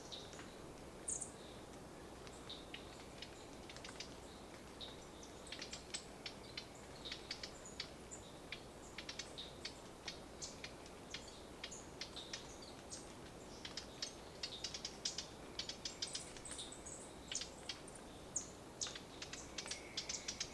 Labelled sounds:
Grey-breasted Wood Wren (Henicorhina leucophrys)